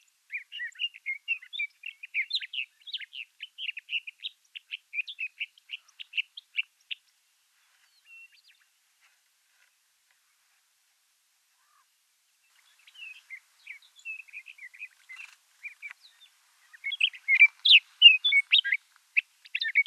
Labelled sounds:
Sage Thrasher (Oreoscoptes montanus)
- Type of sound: song